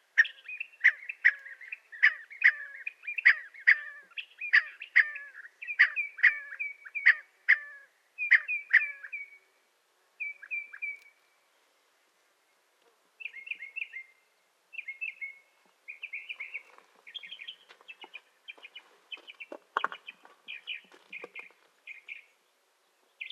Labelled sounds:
Scaled Quail (Callipepla squamata)